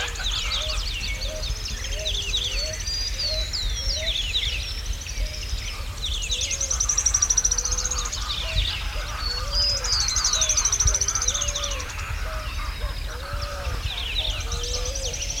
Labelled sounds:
Stripe-crowned Spinetail (Cranioleuca pyrrhophia)
- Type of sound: song